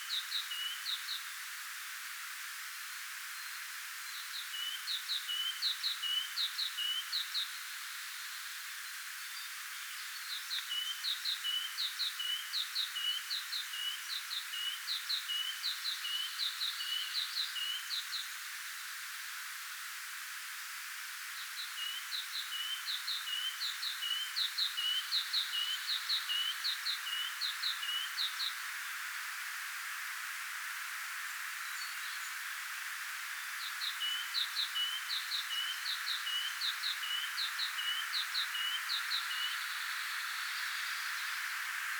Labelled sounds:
Great Tit (Parus major)
- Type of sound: song